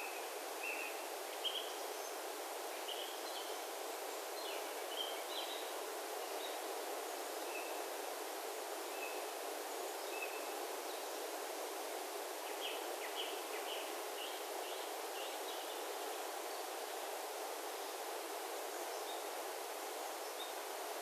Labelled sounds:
Song Thrush (Turdus philomelos)